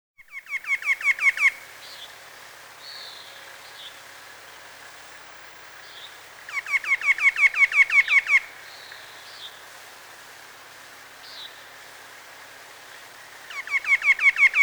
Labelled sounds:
White-breasted Nuthatch (Sitta carolinensis)
- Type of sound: song
- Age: adult
- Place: Monck Provincial Park, Meritt, British Columbia, Canada
- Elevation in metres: 650
- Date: 1987-06-09 08:30
- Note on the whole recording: Mono using one mic in a parabolic with cassette recorder